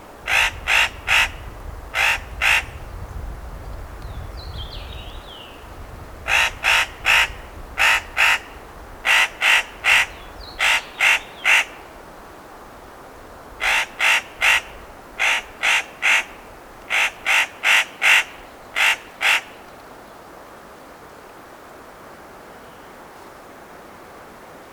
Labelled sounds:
Spotted Nutcracker (Nucifraga caryocatactes)